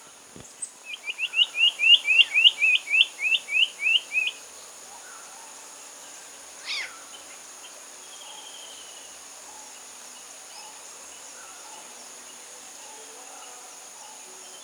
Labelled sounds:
Sri Lanka Woodshrike (Tephrodornis affinis)
- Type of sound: song
- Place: Seethawaka Botanic Gardens, Sri Lanka
- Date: 2022-03-09 08:04